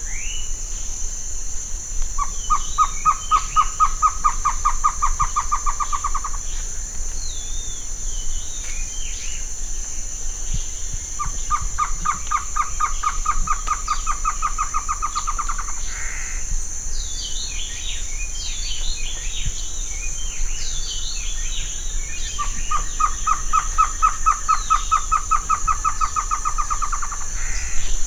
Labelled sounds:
Great Antshrike (Taraba major)
- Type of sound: song